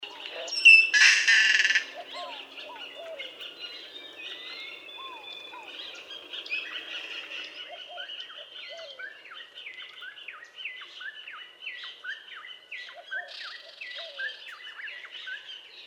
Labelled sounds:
Mexican Cacique (Cassiculus melanicterus)
- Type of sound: song
- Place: nr Puerto Arista, Chiapas, Mexico
- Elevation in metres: 10
- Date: 2015-03-30 08:33